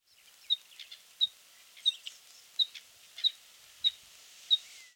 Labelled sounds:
Bluethroat (Luscinia svecica)
- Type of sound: alarm call
- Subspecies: cyanecula
- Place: Lepelaarplassen, Almere, Flevoland, Netherlands
- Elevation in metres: 0
- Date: 1988-06-15 09:00
- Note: Alarm at breeding site